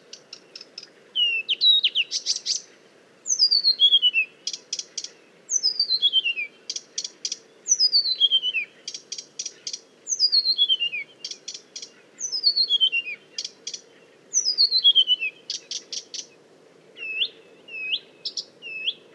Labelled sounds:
Blyth's Reed Warbler (Acrocephalus dumetorum)
- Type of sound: song